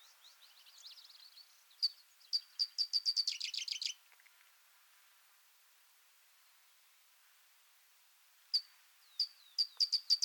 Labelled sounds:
California Towhee (Melozone crissalis)
- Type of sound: song